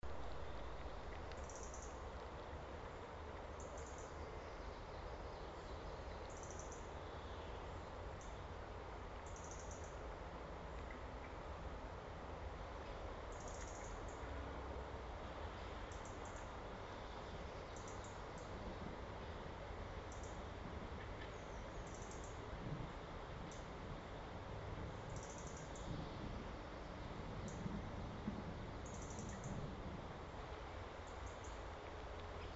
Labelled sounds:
European Robin (Erithacus rubecula)
- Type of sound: call
- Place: Cheboksary, gorod Cheboksary, Chuvashia, Russian Federation
- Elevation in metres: 180
- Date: 2013-06-26 12:30